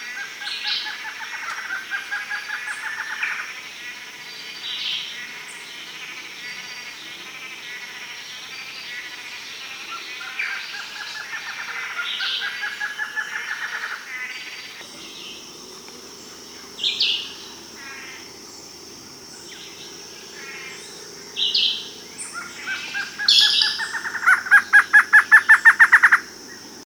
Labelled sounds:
Blue-backed Manakin (Chiroxiphia pareola)
- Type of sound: vocalizations while displaying